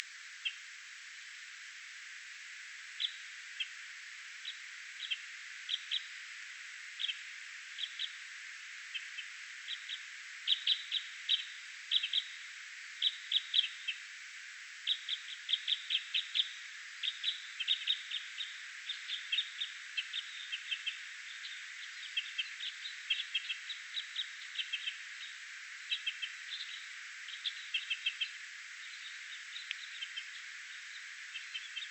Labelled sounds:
Red Crossbill (Loxia curvirostra)
- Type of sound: call
- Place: Siebentischwald, Augsburg, Bavarian Swabia, Bavaria(katta 1), Germany
- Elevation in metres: 500
- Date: 2016-02-10 10:00